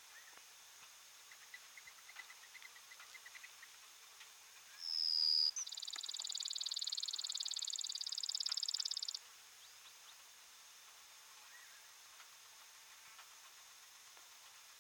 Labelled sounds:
Brewer's Sparrow (Spizella breweri)
- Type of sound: song